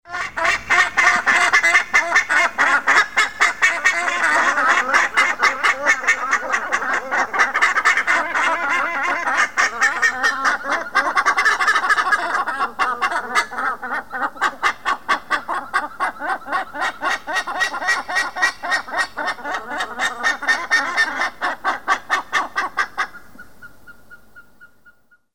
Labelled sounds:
Black-faced Ibis (Theristicus melanopis)
- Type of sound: song
- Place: PN Lago Puelo, Chubut, Argentina